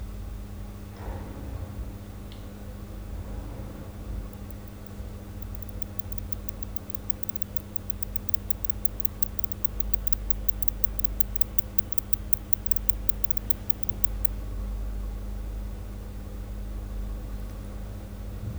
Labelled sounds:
Southern Saw-tailed Bush-cricket (Barbitistes fischeri)
- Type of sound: calling song
- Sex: male
- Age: adult
- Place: Provence, Le Destet, St. Mouries des AlpillesUmg. Arles, France
- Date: 1990-06-20
- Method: studio recording
- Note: Filename: bafi9004_125.wav; light: position-detection lamp; tape no.: R90-2